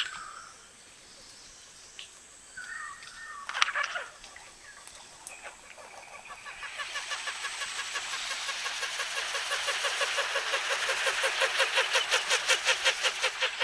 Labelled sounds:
Regent Bowerbird (Sericulus chrysocephalus)
- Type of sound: song